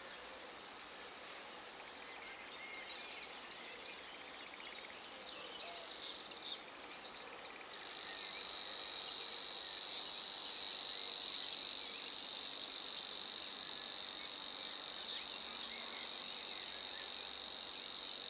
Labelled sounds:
Savi's Warbler (Locustella luscinioides)